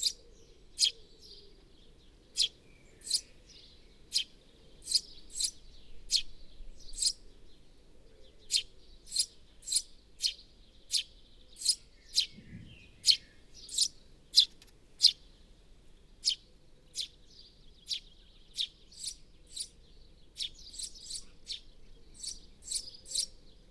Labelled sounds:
Eurasian Tree Sparrow (Passer montanus)
- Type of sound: call